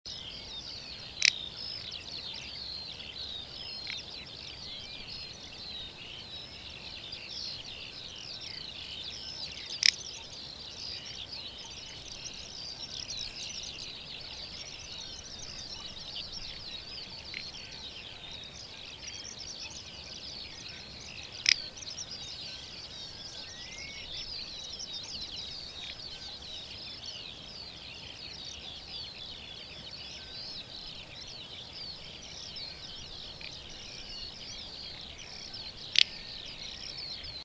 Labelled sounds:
Little Bustard (Tetrax tetrax)
- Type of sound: song
- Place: Istres, Bouches-du-Rhone, Provence-Alpes-Côte d'Azur, France
- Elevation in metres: 20
- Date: 2014-05-09 07:00